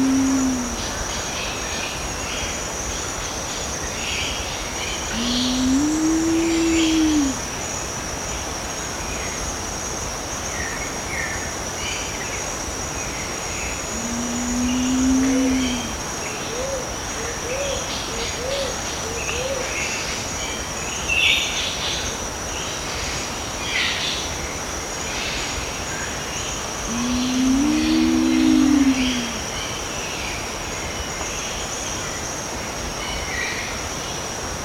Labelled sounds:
Red-knobbed Imperial Pigeon (Ducula rubricera)
- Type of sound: song